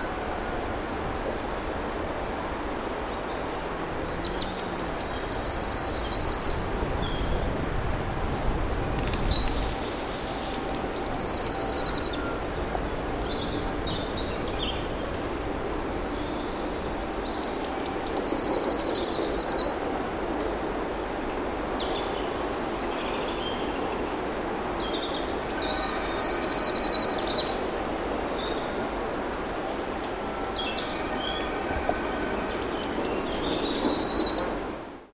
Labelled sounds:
Eurasian Blue Tit (Cyanistes caeruleus)
- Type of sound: song